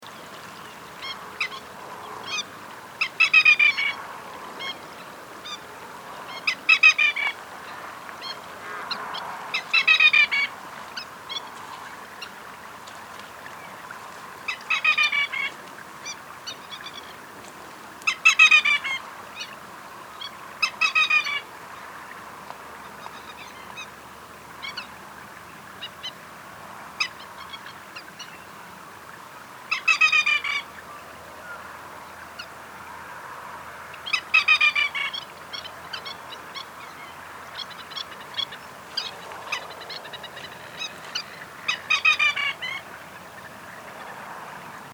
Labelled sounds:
Banded Lapwing (Vanellus tricolor)
- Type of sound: call, banded lapwing
- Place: Sassafras, Latrobe Council, Tasmania, Australia
- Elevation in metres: 90
- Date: 2020-06-20 12:30